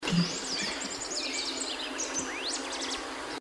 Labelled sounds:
Shiny Cowbird (Molothrus bonariensis)
- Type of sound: flight call
- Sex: male
- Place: Garça, São Paulo, Brazil
- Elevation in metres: 650
- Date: 2010-10-30 10:00